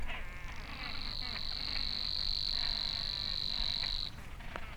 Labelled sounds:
Savi's Warbler (Locustella luscinioides)
- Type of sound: song
- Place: Sirmione - Campeggio San Francesco (near Desenzano del Garda), Provincia di Brescia, Lombardia, Italy
- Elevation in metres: 70
- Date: 2021-04-22 15:00